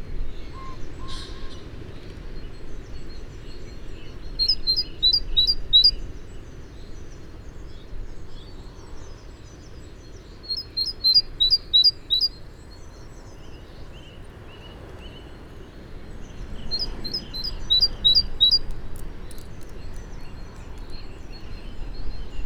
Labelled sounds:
Great Tit (Parus major)
- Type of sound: call